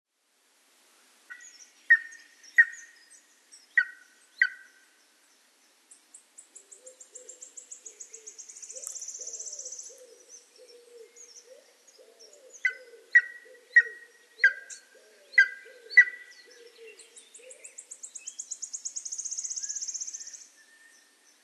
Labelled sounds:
Greater Spotted Eagle (Clanga clanga)
- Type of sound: call
- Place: Kose vald, Harjumaa, Estonia
- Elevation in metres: 80
- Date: 2018-05-13 08:18